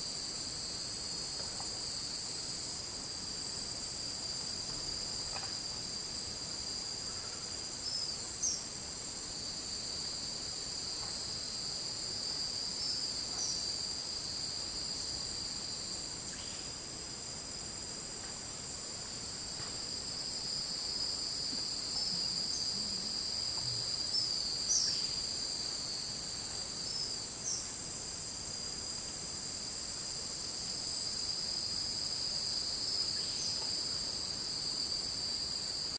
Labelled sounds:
Ruddy-tailed Flycatcher (Terenotriccus erythrurus)
- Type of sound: song